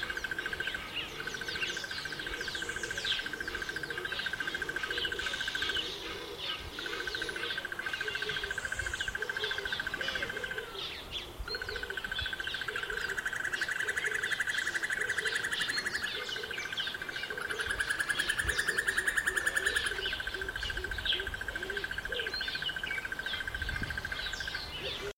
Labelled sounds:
Crested Barbet (Trachyphonus vaillantii)
- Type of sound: call